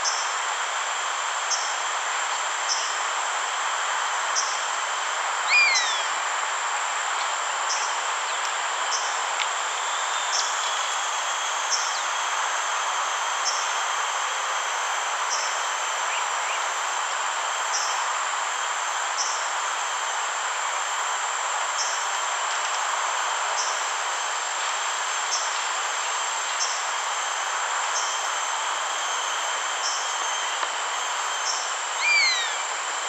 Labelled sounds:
Crested Honey Buzzard (Pernis ptilorhynchus)
- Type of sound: flight call